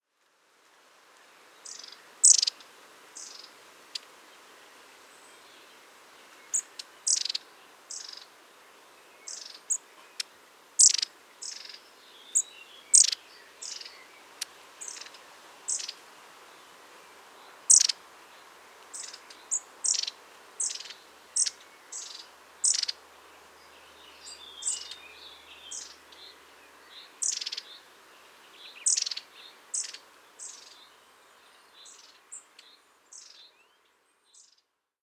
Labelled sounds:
Long-tailed Tit (Aegithalos caudatus)
- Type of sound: call
- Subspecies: europaeus
- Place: Avesa, Verona, Veneto, Italy
- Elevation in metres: 100
- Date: 2015-04-19 09:00